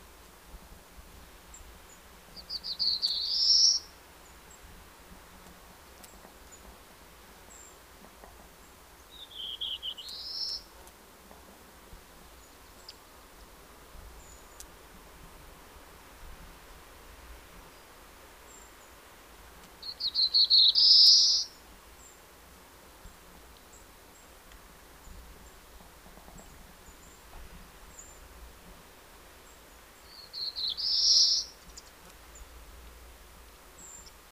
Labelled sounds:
Black-throated Blue Warbler (Setophaga caerulescens)
- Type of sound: song